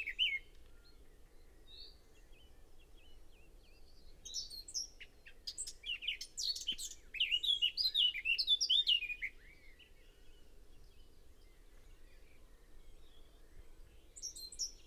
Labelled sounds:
Eurasian Blackcap (Sylvia atricapilla)
- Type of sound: song